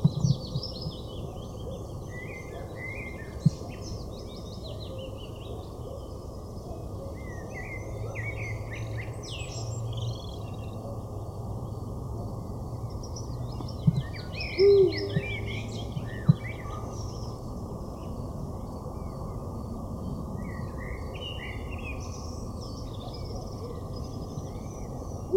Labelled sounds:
Eurasian Eagle-Owl (Bubo bubo)
- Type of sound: song